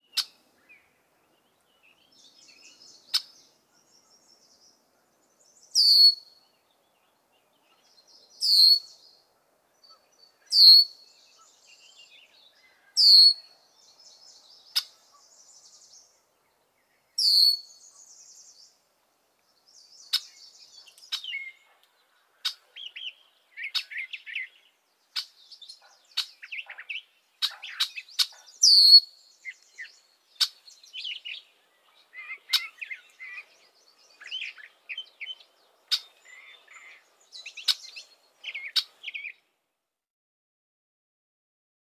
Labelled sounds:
Red-winged Blackbird (Agelaius phoeniceus)
- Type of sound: alarm call
- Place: Tommy Thompson Park Floating Bridge (near Toronto), Toronto Division, Ontario, Canada
- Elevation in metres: 80
- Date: 2018-05-29 13:00